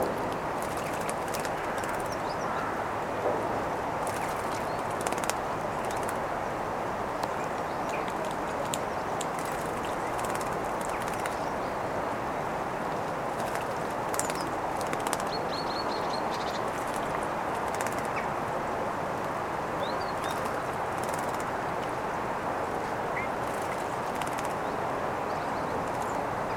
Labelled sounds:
Eurasian Bullfinch (Pyrrhula pyrrhula)
- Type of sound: wingbeats of bathing